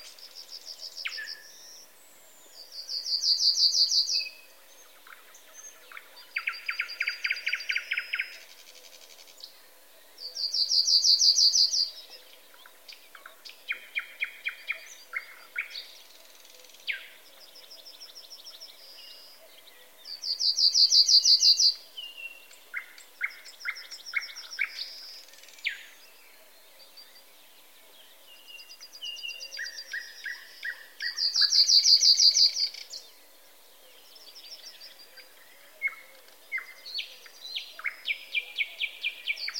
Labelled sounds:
Thrush Nightingale (Luscinia luscinia)
- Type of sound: song